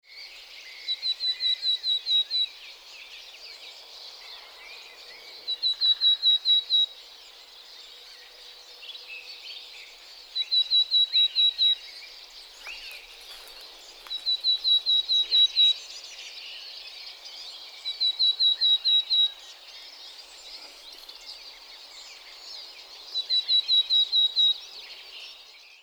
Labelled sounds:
Willow Tit (Poecile montanus)
- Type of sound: song
- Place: Gmina Lipowiec Kościelny (near Cegielnia Lewicka), mławski, mazowieckie, Poland
- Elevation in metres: 160
- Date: 2017-03-25 06:30